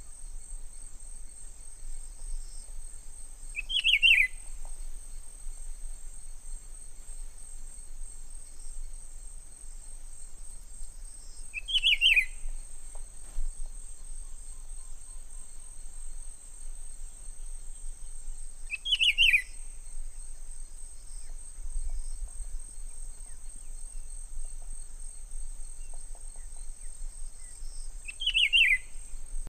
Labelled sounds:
Rufous-browed Peppershrike (Cyclarhis gujanensis)
- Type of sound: Song